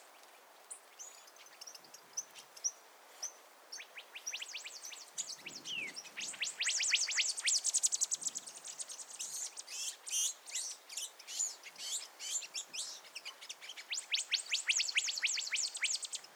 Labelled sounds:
Plain-tailed Warbling Finch (Microspingus alticola)
- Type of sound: call